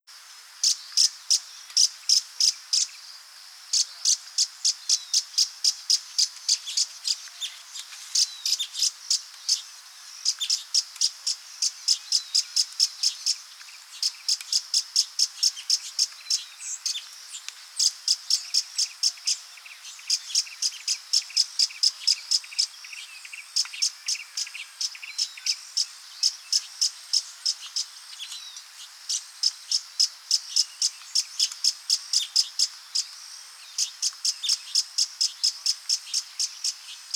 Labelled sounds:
Singing Cisticola (Cisticola cantans)
- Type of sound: alarm call
- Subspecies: pictipennis
- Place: Bowling Green, Muthaiga Country Club, Muthaiga, Nairobi County, Kenya
- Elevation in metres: 1700
- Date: 2023-06-15 15:58
- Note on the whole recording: Bird calling in secondary vegetation by small temporary stream. Thank you to James Bradley for the identification. Glimpse of a similar bird but uncertain whether it was the songster. Recording amplified and high pass filter applied to reduce traffic noise using Audacity